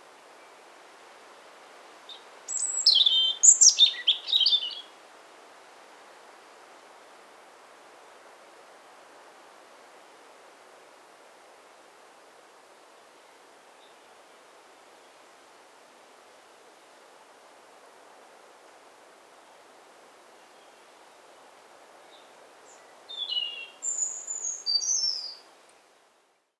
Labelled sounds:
European Robin (Erithacus rubecula)
- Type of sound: song